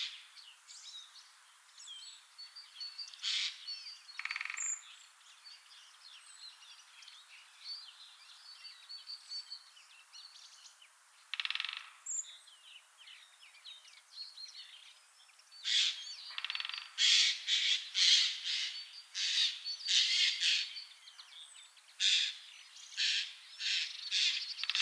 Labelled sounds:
Eurasian Jay (Garrulus glandarius)